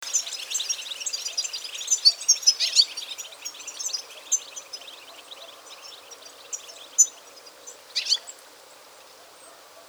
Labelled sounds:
European Goldfinch (Carduelis carduelis)
- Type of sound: call
- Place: Police, Województwo zachodniopomorskie, Poland
- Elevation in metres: 0
- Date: 2019-12-01 09:30